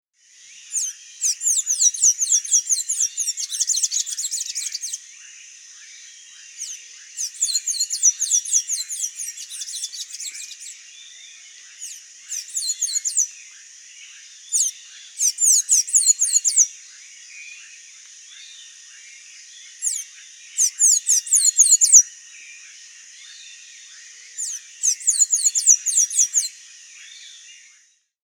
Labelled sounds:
Blue-grey Tanager (Thraupis episcopus)
- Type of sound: song
- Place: Esquinas lodge, Piedras Blancas NP, Puntarenas, Costa Rica
- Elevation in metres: 100
- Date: 2010-03-22 05:35
- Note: (Background: Piratic Flycatcher, Clay-coloured Thrush)